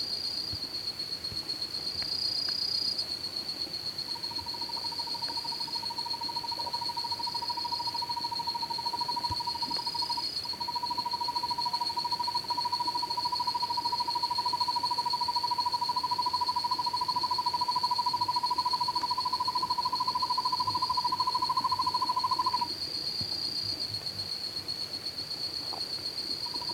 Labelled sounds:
Buff-fronted Owl (Aegolius harrisii)
- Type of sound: song